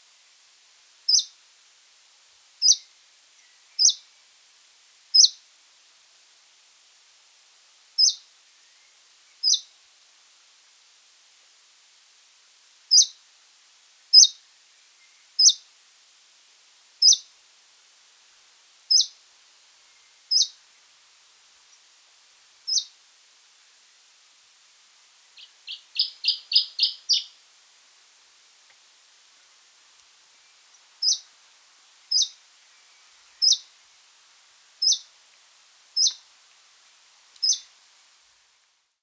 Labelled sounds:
Canary Islands Chiffchaff (Phylloscopus canariensis)
- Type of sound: call